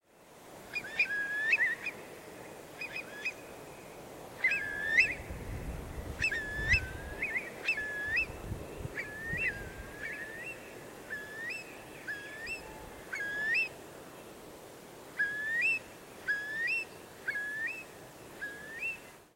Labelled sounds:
Eurasian Curlew (Numenius arquata)
- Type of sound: flight call
- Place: Paldiski linn, Harju maakond, Estonia
- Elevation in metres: 20
- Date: 2016-06-15 06:00